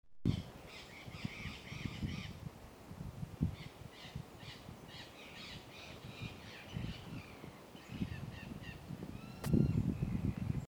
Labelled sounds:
White-fronted Amazon (Amazona albifrons)
- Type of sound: call
- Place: Alto Barrantes, San Ramón, Provincia de Alajuela, Costa Rica
- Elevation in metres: 1200
- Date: 2020-03-08 16:00